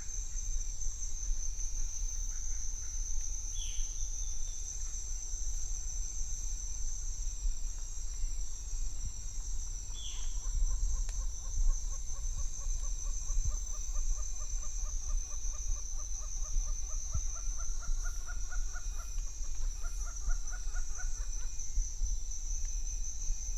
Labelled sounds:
Grey-headed Kite (Leptodon cayanensis)
- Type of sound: song